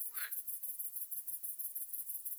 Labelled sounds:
Great Green Bush-cricket (Tettigonia viridissima)
- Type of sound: calling song
- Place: Plasmolen, Riethorsterweg, achter zwemvijver, Netherlands
- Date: 2023-06-26